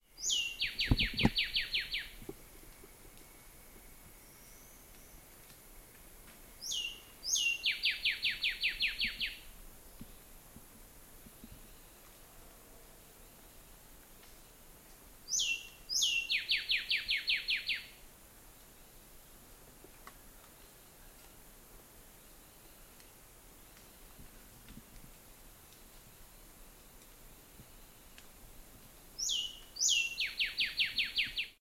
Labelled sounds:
Green-backed Sparrow (Arremonops chloronotus)
- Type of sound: song
- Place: Estacion Biologica Las Guacamayas, Guatemala
- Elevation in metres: 60
- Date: 2018-07-27 16:30
- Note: Seen well in dense forest on trail behind station